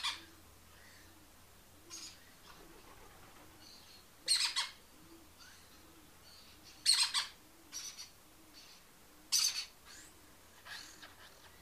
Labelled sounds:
Lesser Kestrel (Falco naumanni)